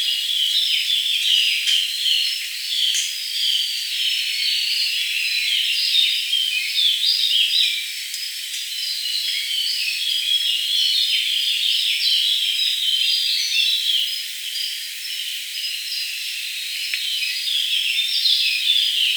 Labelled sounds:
Pemba Sunbird (Cinnyris pembae)
- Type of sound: song